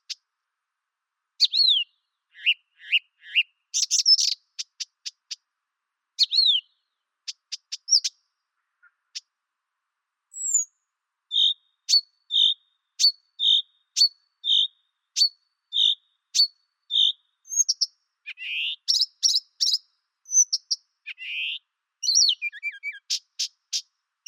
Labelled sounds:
Blyth's Reed Warbler (Acrocephalus dumetorum)
- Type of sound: song